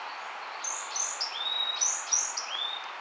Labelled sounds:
Owston's Tit (Sittiparus owstoni)
- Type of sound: song
- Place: Tairo-Ike, Miyakejima Island, Tokyo Prefecture, Japan
- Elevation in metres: 70
- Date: 2018-04-08 07:52